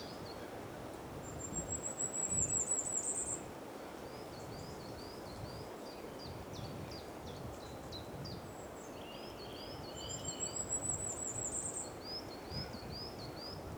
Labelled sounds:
Common Firecrest (Regulus ignicapilla)
- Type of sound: song
- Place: Gmina Wilkowice (near Wilkowice), Powiat bielski, Województwo Śląskie, Poland
- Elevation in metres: 900
- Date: 2023-04-23 11:20